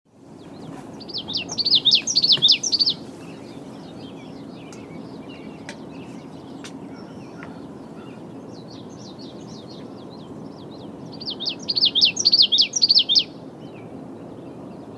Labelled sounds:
Common Yellowthroat (Geothlypis trichas)
- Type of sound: song
- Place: Revelstoke, Columbia-Shuswap, British Columbia, Canada
- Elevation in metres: 440
- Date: 2017-07-06 07:30